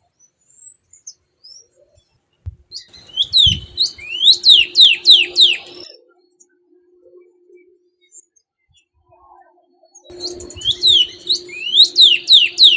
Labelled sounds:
Vermilion Cardinal (Cardinalis phoeniceus)
- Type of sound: aberrant